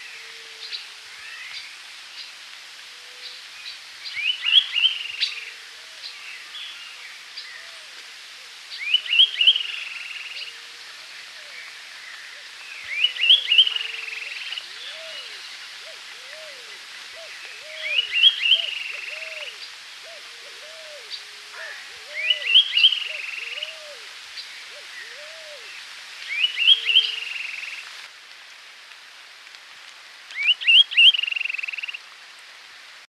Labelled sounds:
Ashy-headed Greenlet (Hylophilus pectoralis)
- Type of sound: song